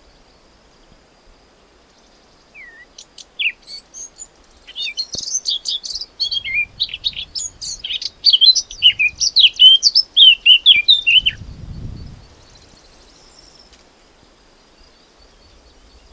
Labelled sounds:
Eurasian Blackcap (Sylvia atricapilla)
- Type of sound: song